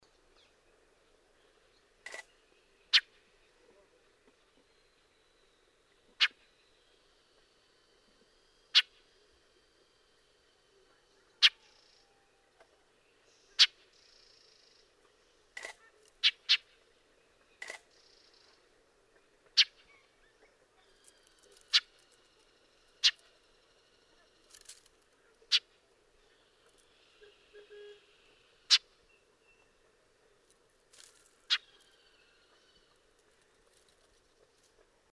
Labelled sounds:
Cape Verde Warbler (Acrocephalus brevipennis)
- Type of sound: call
- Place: Assomada, Santa Catarina, Cape Verde
- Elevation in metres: 550
- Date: 2005-01-16 09:00